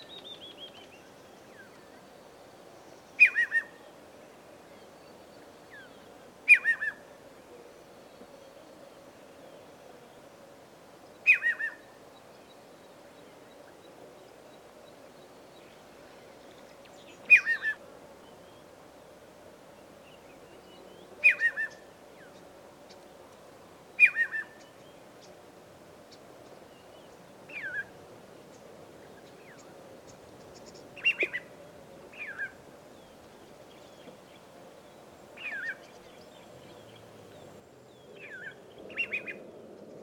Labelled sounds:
Red-faced Mousebird (Urocolius indicus)
- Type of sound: song